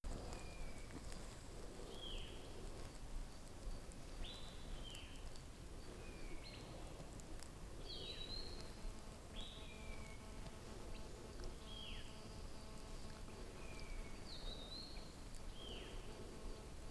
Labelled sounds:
Streaked Wren-Babbler (Gypsophila brevicaudata)
- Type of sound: dawn song
- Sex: female, male
- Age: adult
- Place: (Phnom Aoral) ឃុំ ត្រពាំងជោ, ស្រុកឱរ៉ាល់, ខេត្តកំពង់ស្ពឺ, Cambodia
- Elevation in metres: 1700
- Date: 2024-01-30 06:30
- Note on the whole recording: Dawn near Camp 2, Cambodian Streaked Wren-Babbler